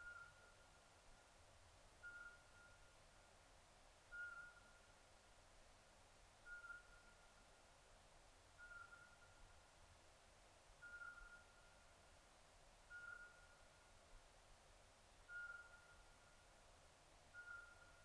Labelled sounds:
Eurasian Pygmy Owl (Glaucidium passerinum)
- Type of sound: song